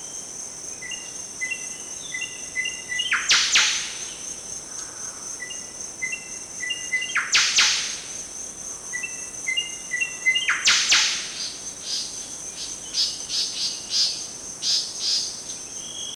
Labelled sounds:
Oriole Whistler (Pachycephala orioloides)
- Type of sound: song